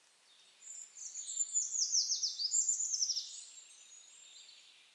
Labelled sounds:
Eurasian Treecreeper (Certhia familiaris)
- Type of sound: song
- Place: Stolowe Mts. NP, Kudowa-Zdrój, kłodzki, Województwo dolnośląskie, Poland
- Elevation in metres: 750
- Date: 2019-05-16 15:30
- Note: spruce forest near the stream